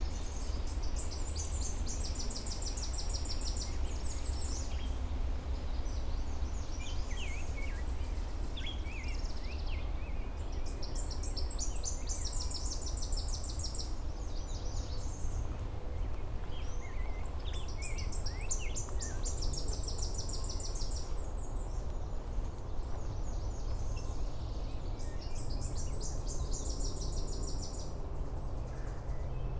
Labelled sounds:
Tennessee Warbler (Leiothlypis peregrina)
- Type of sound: song
- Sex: male
- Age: adult
- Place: Windsor, Essex County, Ontario, Canada
- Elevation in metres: 180
- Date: 2023-05-17 09:50